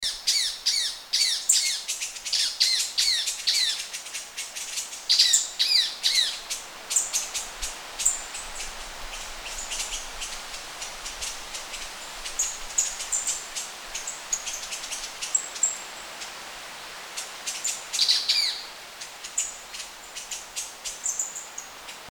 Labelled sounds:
Pale-browed Treehunter (Cichlocolaptes leucophrus)
- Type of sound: alarm call
- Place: Fazenda Santa Rita, Parque Nacional da Serra do Itajaí, Indaial, Santa Catarina, Brazil
- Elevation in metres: 740
- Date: 2009-08-20
- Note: in a mixed flock